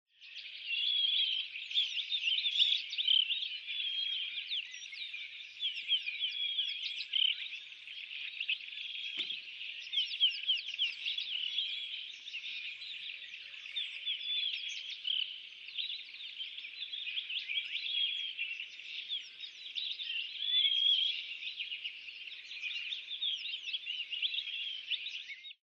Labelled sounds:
Grey Tit-Flycatcher (Myioparus plumbeus)
- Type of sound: song
- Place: Mkhuze Game Reserve, Kwazulu-Natal, South Africa
- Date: 2014-11-05 08:00